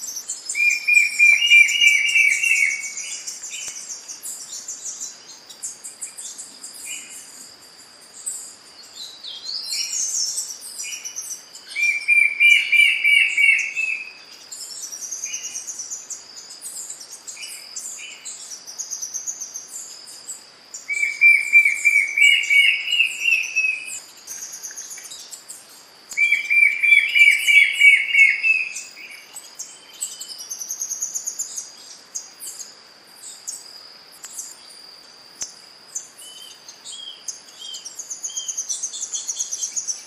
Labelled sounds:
White-shouldered Fire-eye (Pyriglena leucoptera)
- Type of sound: song
- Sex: female, male
- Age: adult
- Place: São Francisco do Sul, Estrada Eduardo Ledoux, Santa Catarina, Brazil
- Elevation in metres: 20
- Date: 2022-05-15 8:36